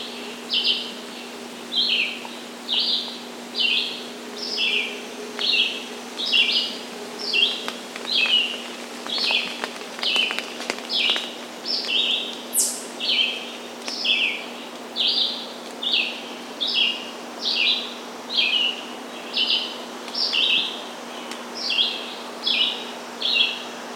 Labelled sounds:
Red-eyed Vireo (Vireo olivaceus)
- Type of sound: song
- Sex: male
- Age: adult
- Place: West Mount Vernon, Kennebec County, Maine, United States
- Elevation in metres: 110
- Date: 2020-07-24 09:32
- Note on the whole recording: Recorded in a rural yard as the bird was moving among deciduous trees. Equipment: Sony PCM-M10 and a Sennheiser ME67. Edits: trimmed and normalized to -3 dB